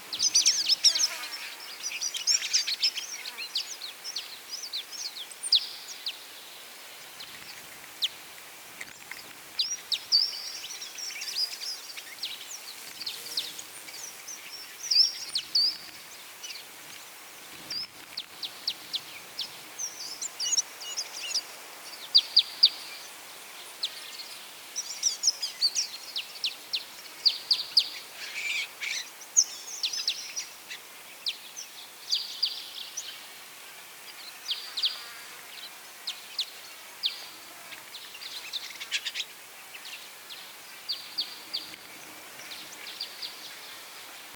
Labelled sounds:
Malachite Sunbird (Nectarinia famosa)
- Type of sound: call